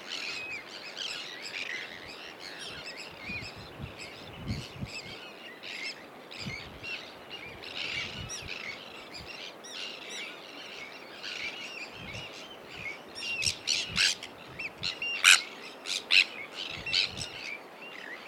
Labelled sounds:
Sandwich Tern (Thalasseus sandvicensis)
- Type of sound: call